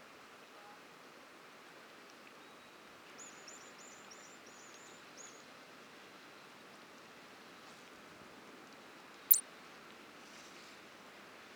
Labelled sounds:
European Rock Pipit (Anthus petrosus)